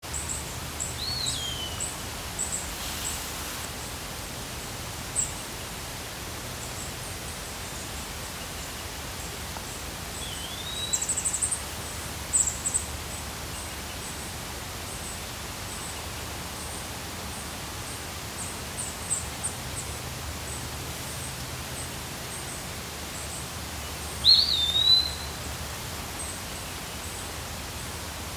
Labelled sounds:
Eastern Wood Pewee (Contopus virens)
- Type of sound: song
- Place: Morningtide Open Space, Marrowstone, Jefferson County, Washington, United States
- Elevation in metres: 40
- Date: 2021-08-01 08:30
- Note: Out of range vagrant; 2nd record for Washington state